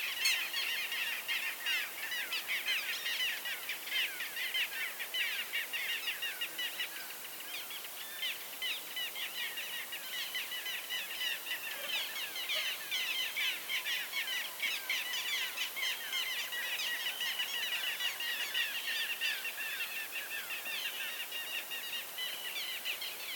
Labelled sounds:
Little Gull (Hydrocoloeus minutus)